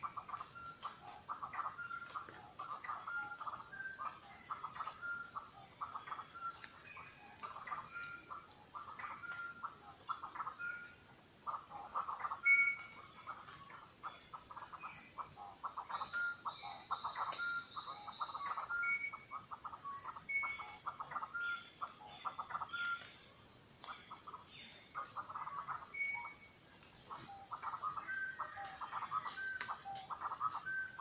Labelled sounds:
Song Wren (Cyphorhinus phaeocephalus)